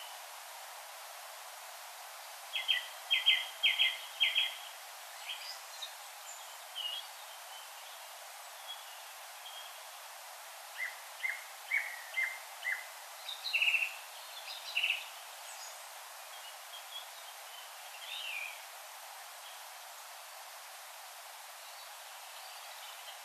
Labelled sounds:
Song Thrush (Turdus philomelos)
- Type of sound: song